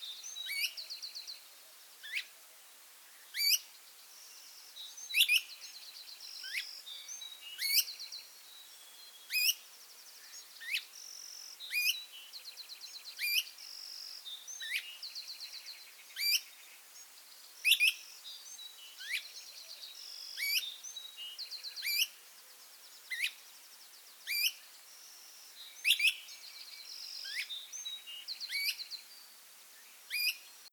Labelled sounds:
Nutting's Flycatcher (Myiarchus nuttingi)
- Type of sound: dawn song